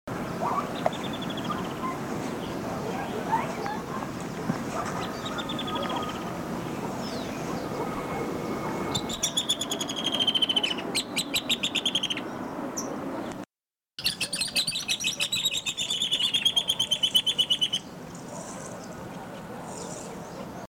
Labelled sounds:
Creamy-crested Spinetail (Cranioleuca albicapilla)
- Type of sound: duet, song
- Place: Cuzco: above Cuzco town, Peru
- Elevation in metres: 3000
- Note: above Cuzco. short songs and duets